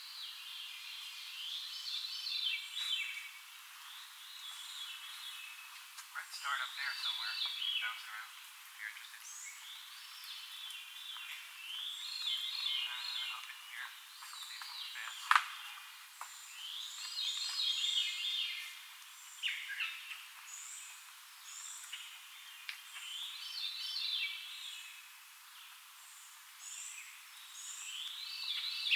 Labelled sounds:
Veery (Catharus fuscescens)
- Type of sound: song